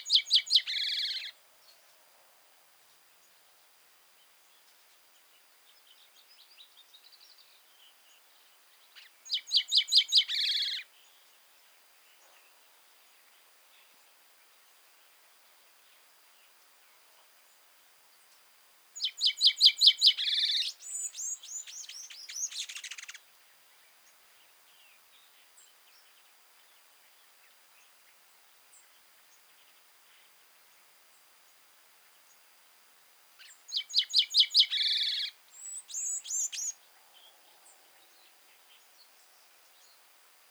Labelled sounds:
Canyon Towhee (Melozone fusca)